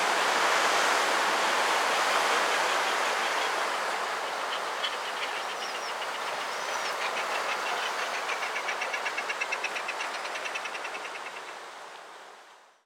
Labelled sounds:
Inca Tern (Larosterna inca)
- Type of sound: song